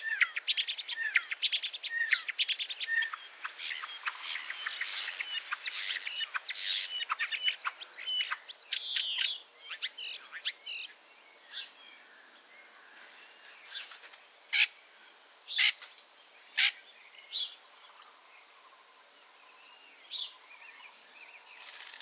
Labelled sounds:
Common Starling (Sturnus vulgaris)